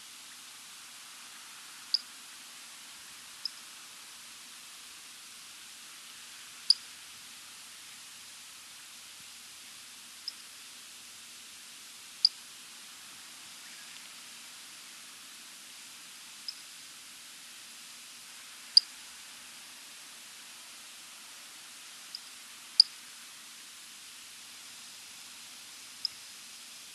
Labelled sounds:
Sickle-winged Nightjar (Eleothreptus anomalus)